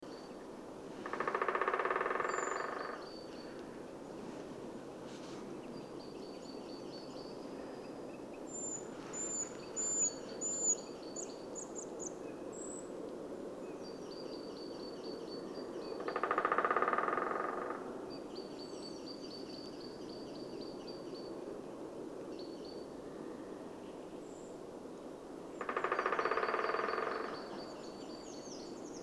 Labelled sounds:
White-backed Woodpecker (Dendrocopos leucotos)
- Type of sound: drumming
- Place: Sweden
- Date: 2011-03-30 10:30
- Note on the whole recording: Because of the species extremely vulnerable position in Sweden have no location specified